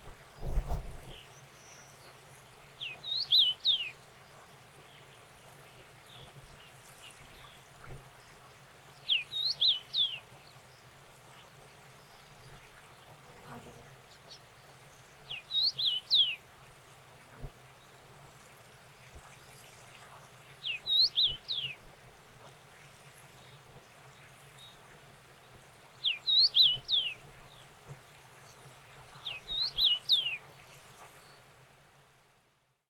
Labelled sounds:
Common Rosefinch (Carpodacus erythrinus)
- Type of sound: song